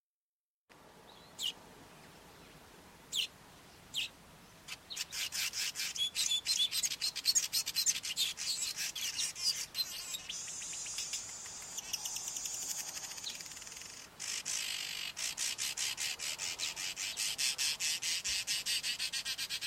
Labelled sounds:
Cape Weaver (Ploceus capensis)
- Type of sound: song
- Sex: male
- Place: Grahamstown, Western District, Eastern Cape, South Africa
- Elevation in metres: 500
- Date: 2018-09-23 08:00